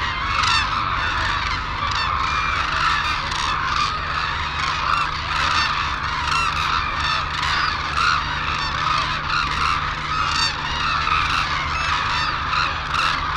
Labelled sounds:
Hooded Crane (Grus monacha)